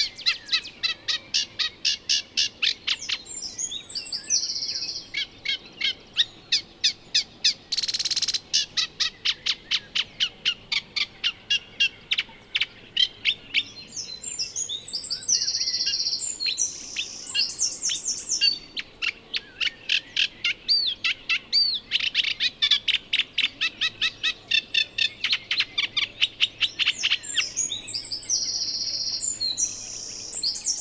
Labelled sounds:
Eurasian Reed Warbler (Acrocephalus scirpaceus)
- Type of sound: song